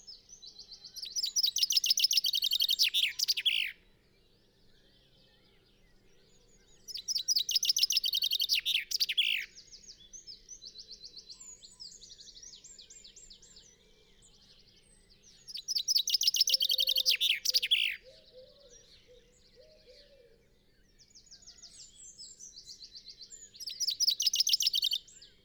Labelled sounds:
Eurasian Blue Tit (Cyanistes caeruleus)
- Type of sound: song